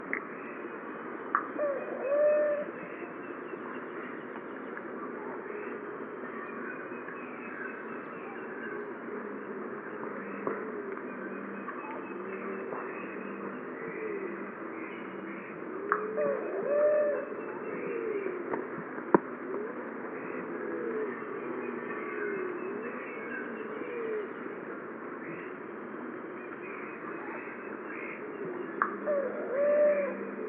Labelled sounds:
Scarlet-breasted Fruit Dove (Ptilinopus bernsteinii)
- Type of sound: song
- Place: Foli, Halmahera, Indonesia
- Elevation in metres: 120
- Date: 2017-07-07 07:30